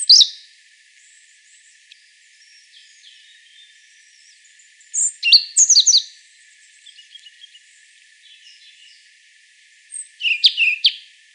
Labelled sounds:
European Robin (Erithacus rubecula)
- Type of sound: song